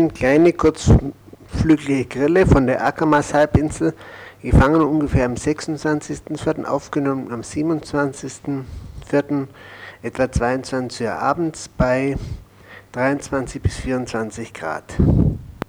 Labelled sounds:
Cyprian Stripe-headed Cricket (Modicogryllus cyprius)
- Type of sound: calling song